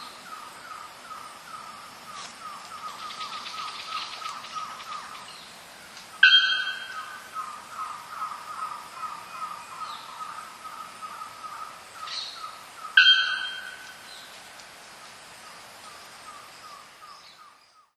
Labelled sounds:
Bare-throated Bellbird (Procnias nudicollis)
- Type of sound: song